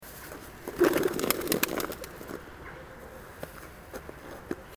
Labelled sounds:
Rock Dove (Columba livia)
- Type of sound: alarm call, alarm clapping with wings
- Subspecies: livia
- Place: Warszawa (near Warsaw), Warszawa, Masovian Voivodeship, Poland
- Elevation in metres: 90
- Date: 2013-02-16 14:00
- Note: On hunting Goshawk